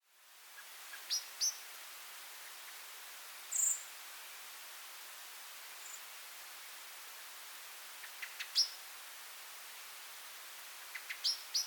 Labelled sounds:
Common Blackbird (Turdus merula)
- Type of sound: call
- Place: Verrayes, Valle d'Aosta, Valle d'Aosta, Italy
- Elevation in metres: 1800
- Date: 2021-03-02 06:48